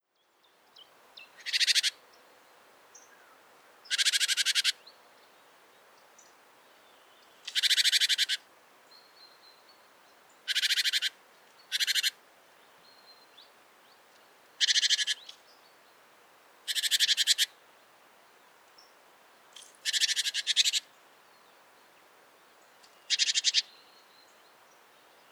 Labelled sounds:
Great Tit (Parus major)
- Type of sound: alarm call, call
- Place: Kabli Bird Observatory, Estonia
- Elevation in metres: 10
- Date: 2021-09-22 08:00
- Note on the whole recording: Churring. HPF NR